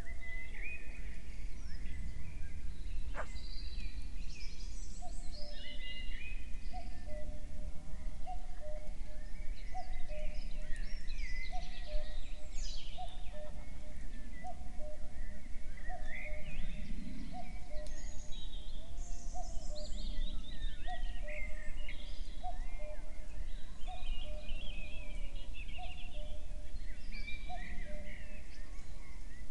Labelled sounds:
Common Cuckoo (Cuculus canorus)